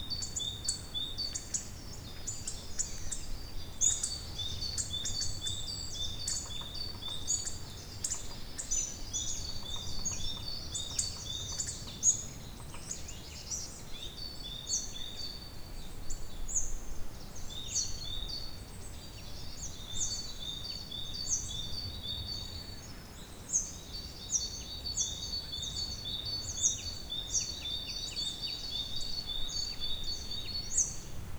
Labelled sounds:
Hawfinch (Coccothraustes coccothraustes)
- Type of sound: call
- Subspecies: coccothraustes
- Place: Vác, Vác District, Pest County, Hungary
- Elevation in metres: 280
- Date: 2014-02-22 11:00